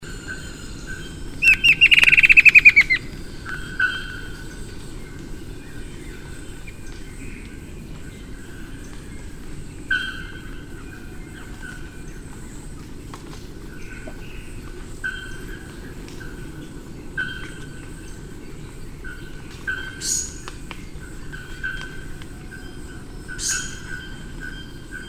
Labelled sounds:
Rufous-margined Antwren (Herpsilochmus rufimarginatus)
- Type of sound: song
- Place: Ubatuba, SP. Folha Seca, Brazil
- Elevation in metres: 10
- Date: 2001-09-09 07:14